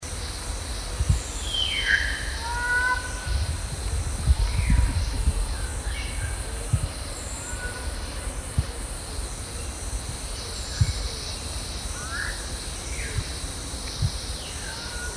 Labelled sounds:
Long-tailed Myna (Mino kreffti)
- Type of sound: call
- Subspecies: kreffti
- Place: Mt Austen, Guadalcanal, Solomon Islands
- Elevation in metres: 360
- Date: 2006-11-19 09:45
- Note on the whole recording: Tape ref. B 144-158